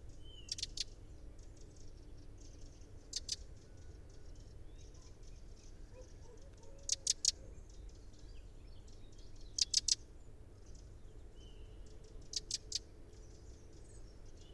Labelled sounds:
Eurasian Wren (Troglodytes troglodytes)
- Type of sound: call